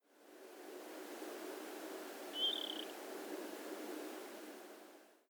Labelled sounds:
Water Rail (Rallus aquaticus)
- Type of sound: flight call, nocturnal flight call
- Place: Tychy Hetmańska (near Tychy), Tychy, śląskie, Poland
- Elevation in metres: 260
- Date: 2020-04-14 01:48